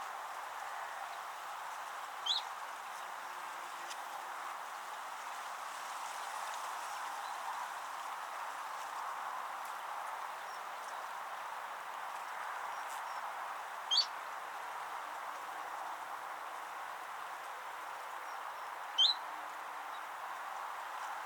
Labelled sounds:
Common Chiffchaff (Phylloscopus collybita)
- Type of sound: call
- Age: juvenile
- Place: Arklow, Wicklow, County Wicklow, Ireland
- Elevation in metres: 20
- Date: 2022-07-27 09:30